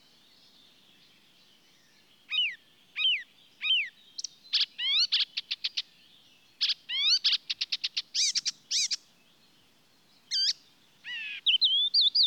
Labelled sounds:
Icterine Warbler (Hippolais icterina)
- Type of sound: song